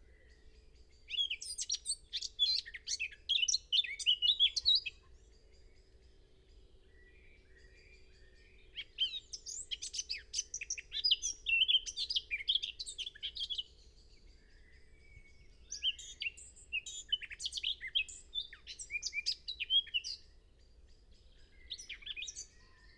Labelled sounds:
Eurasian Blackcap (Sylvia atricapilla)
- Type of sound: song